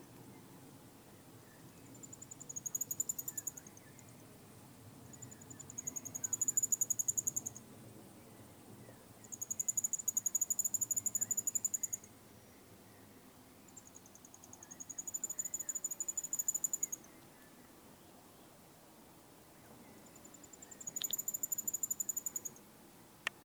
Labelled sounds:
Eurasian Wryneck (Jynx torquilla)
- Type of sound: call